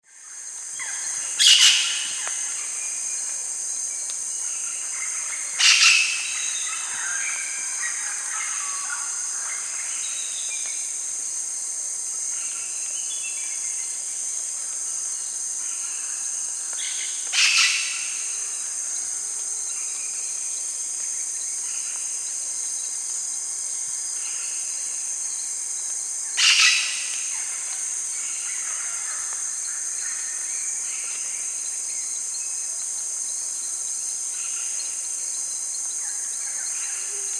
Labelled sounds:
Short-tailed Parrot (Graydidascalus brachyurus)
- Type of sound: call
- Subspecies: brachyurus
- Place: Pointe Béhague, crique Vieille, French Guiana
- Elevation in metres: 1
- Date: 2010-04-12